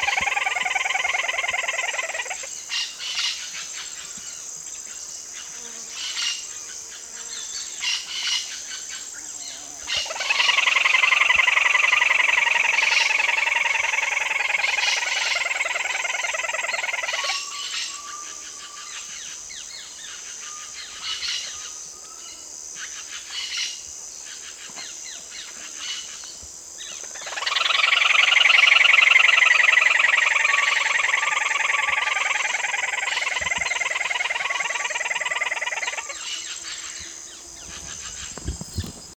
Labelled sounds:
Black-banded Crake (Laterallus fasciatus)
- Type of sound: song